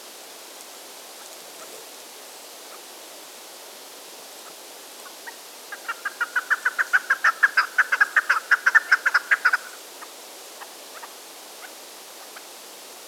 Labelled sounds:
Chukar Partridge (Alectoris chukar)